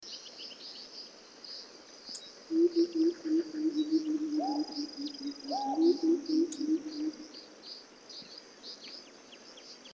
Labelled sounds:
Coppery-tailed Coucal (Centropus cupreicaudus)
- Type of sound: song
- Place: Kalwelwa (main forest), Northwestern Province, Zambia
- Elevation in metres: 1400
- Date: 2021-12-12 07:45